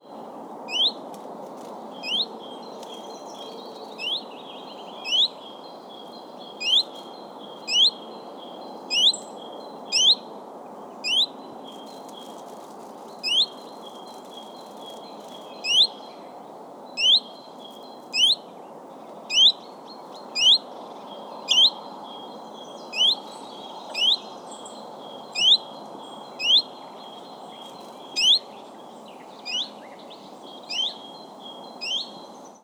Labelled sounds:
Common Chiffchaff (Phylloscopus collybita)
- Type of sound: call
- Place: Stora Tuvan, Umeå, Västerbottens län, Sweden
- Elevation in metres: 0
- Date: 2017-07-07 07:30